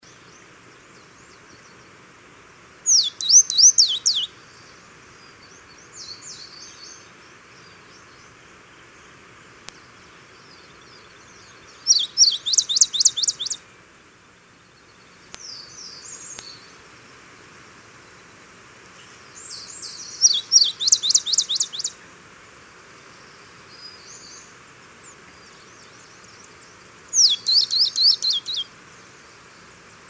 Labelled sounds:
Yellow-breasted Brushfinch (Atlapetes latinuchus)
- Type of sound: song
- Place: Zamora-Chinchipe: Quebrada Calderón, upper Río Isimanchi, Cordillera Las Lagunillas, Ecuador
- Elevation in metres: 3050
- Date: 1992-11-13 06:22